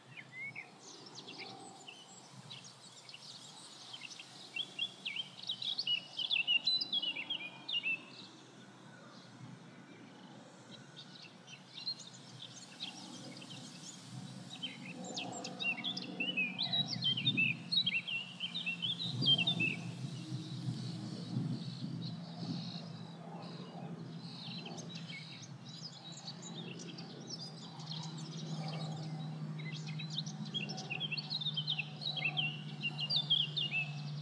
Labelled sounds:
Eurasian Blackcap (Sylvia atricapilla)
- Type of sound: song